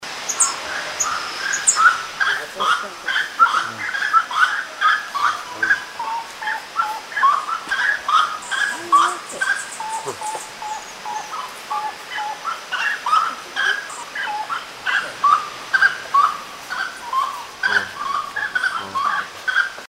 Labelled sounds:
Grey-cowled Wood Rail (Aramides cajaneus)
- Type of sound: song
- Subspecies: cajaneus
- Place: Centro Biologico Las Quebradas, Costa Rica
- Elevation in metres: 800
- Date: 2012-07-07
- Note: some human voices in the mix too